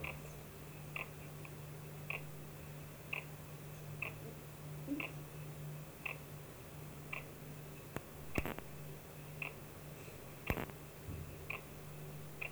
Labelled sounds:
Poecilimon inflatus